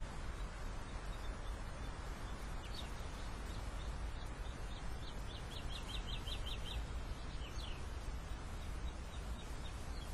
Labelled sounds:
Woodlark (Lullula arborea)
- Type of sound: song
- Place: Prášily, Klatovy, Plzeňský kraj, Czech Republic
- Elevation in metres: 850
- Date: 2020-05-29 04:00